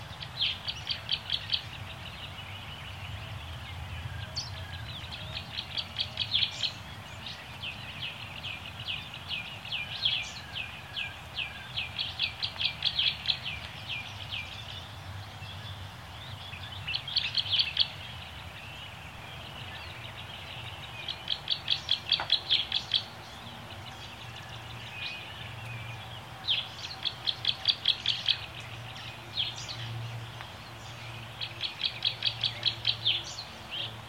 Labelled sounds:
Grey-backed Camaroptera (Camaroptera brevicaudata)
- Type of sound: song
- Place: Masai Lodge Nairobi, Kenya
- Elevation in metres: 1500
- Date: 2011-11-22 06:00
- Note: Thanks to James and David Bradley for help with ID! Stein